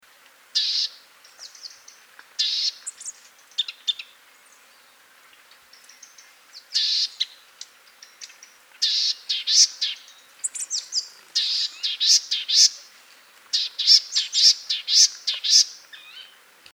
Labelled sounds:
Variable Sunbird (Cinnyris venustus)
- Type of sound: call
- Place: Harenna Forest, Bale Mnts, Ethiopia
- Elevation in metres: 2400
- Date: 2015-12-16